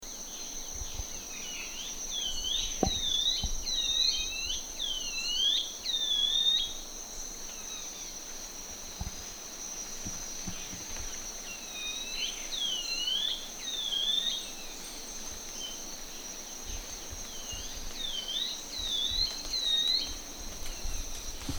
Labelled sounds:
Band-tailed Antwren (Myrmotherula urosticta)
- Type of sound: song
- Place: Porto Seguro, Bahia, Brazil
- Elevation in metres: 80
- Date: 2012-05-17 10:30
- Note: FNJV 29816 - Casa da Floresta